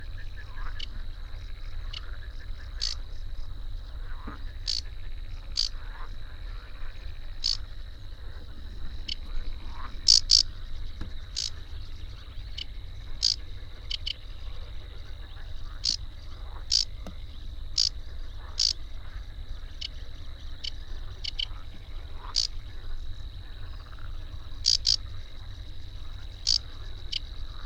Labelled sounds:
Sedge Warbler (Acrocephalus schoenobaenus)
- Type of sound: song
- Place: Saint-Vigor-d'Ymonville, Seine-Maritime, Normandie, France
- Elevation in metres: 0
- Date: 2019-04-23 04:30
- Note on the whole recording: TascamDR05 and Wildtronics parabole. In background, Pelophylax kl. esculentus